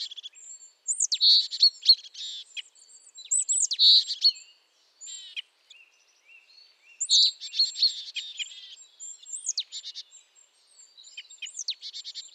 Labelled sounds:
Red Crossbill (Loxia curvirostra)